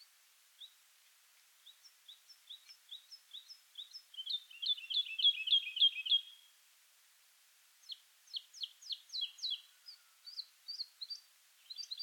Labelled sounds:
Woodlark (Lullula arborea)
- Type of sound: song